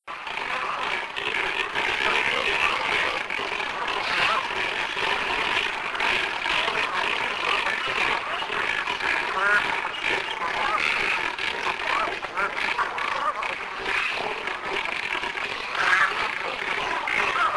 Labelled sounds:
Neotropic Cormorant (Nannopterum brasilianum)
- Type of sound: song
- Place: Llanos - Hato El Cedral, Venezuela
- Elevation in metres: 90
- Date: 1997-03-03 00:00